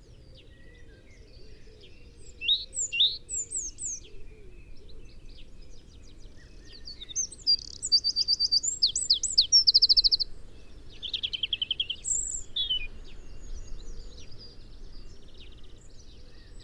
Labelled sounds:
European Robin (Erithacus rubecula)